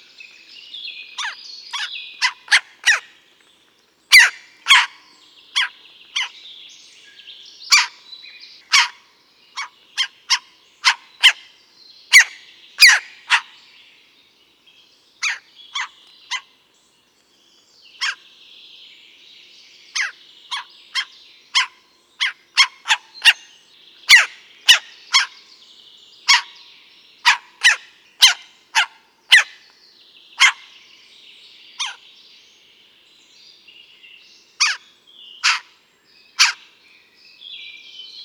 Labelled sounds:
European Green Woodpecker (Picus viridis)
- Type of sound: begging call